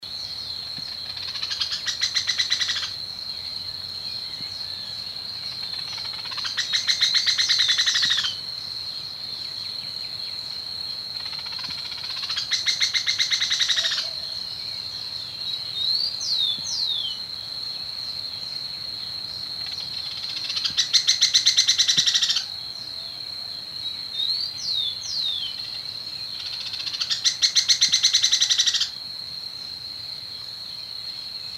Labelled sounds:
Buff-browed Foliage-gleaner (Syndactyla rufosuperciliata)
- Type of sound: song
- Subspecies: oleaginea
- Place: Salta: Vaqueros, 1400 m, Argentina
- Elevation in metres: 1400
- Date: 2019-01-06 06:47
- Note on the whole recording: Seemingly in territorial dispute